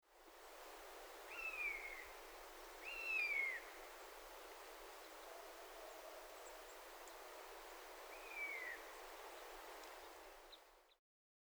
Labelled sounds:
Eurasian Jay (Garrulus glandarius)
- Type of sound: call, imitation
- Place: Gmina Lipowiec Kościelny, mławski, mazowieckie, Poland
- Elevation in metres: 170
- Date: 2017-02-24 09:30